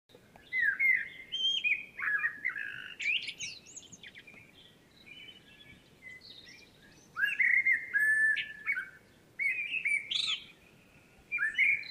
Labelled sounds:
Common Blackbird (Turdus merula)
- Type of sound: song
- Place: Oder-Spree (near Tauche), Brandenburg, Germany
- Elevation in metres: 70
- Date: 2016-04-23 05:00